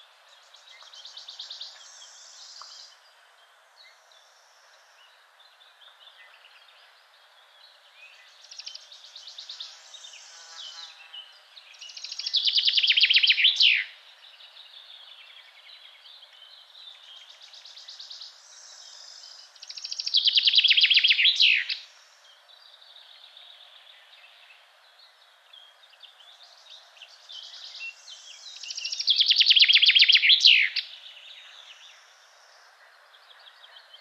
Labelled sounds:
Common Chaffinch (Fringilla coelebs)
- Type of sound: song